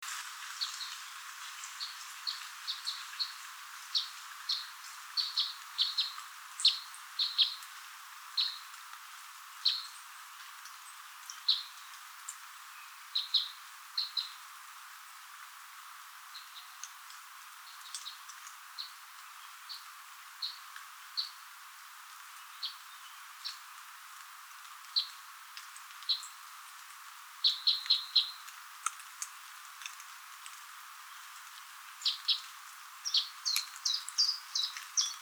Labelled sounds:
Red Crossbill (Loxia curvirostra)
- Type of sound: call
- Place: Augsburg, Siebentischwald, east of past Behringer Hof, Germany
- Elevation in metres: 500
- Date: 2017-07-23 08:30